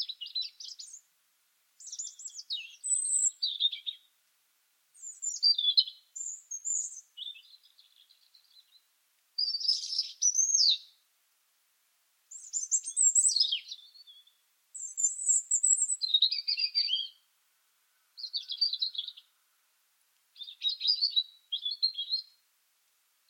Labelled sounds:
European Robin (Erithacus rubecula)
- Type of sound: song